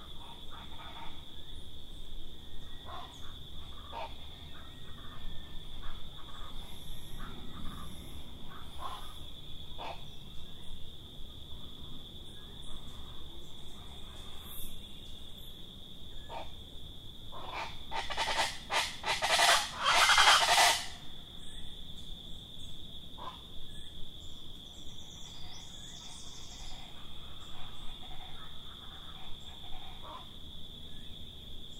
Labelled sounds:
Colombian Chachalaca (Ortalis columbiana)
- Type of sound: song